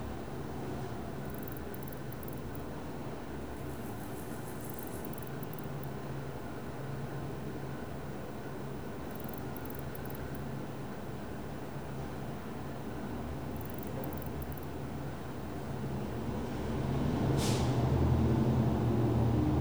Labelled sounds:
Alpine Saw Bush-cricket (Barbitistes obtusus)
- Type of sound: calling song
- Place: Trentino, Mt. Pasubio, Italy
- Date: 1980-09-30